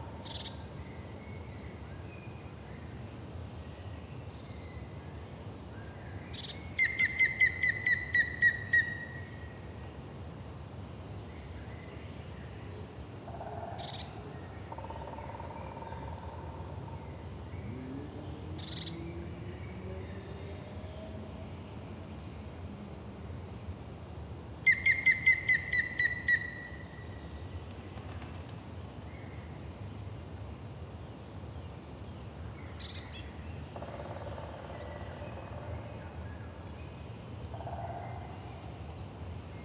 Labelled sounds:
Grey-headed Woodpecker (Picus canus)
- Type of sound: song